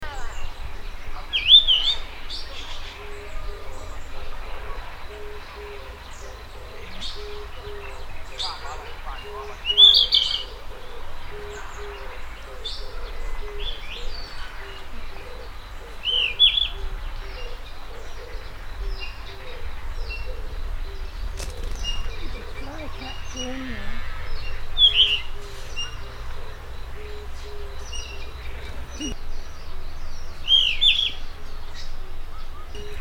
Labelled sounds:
Yellow-rumped Flycatcher (Ficedula zanthopygia)
- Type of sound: song
- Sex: male
- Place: Yang Country, Shanxi, China
- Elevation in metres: 1000
- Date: 2012-05-25 10:00
- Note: Altitude is a guess. Two cuts spliced together